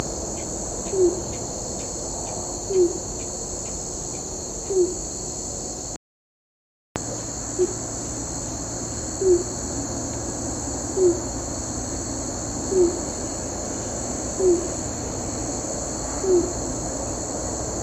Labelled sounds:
Malayan Night Heron (Gorsachius melanolophus)
- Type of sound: call
- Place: Jiadong Township, Taiwan
- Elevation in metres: 20
- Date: 2021-02-12 06:00
- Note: Recorded by SM4 autonomous recorder